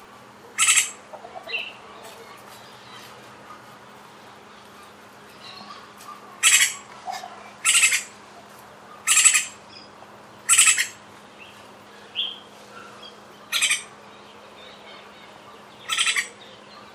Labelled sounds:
Crimson-crested Woodpecker (Campephilus melanoleucos)
- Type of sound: call
- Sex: male
- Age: adult
- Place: Reserva do Setor Sítio de Recreio Caraíbas-Goiânia, Goiás, Brazil
- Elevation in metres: 750
- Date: 2022-05-26 6:51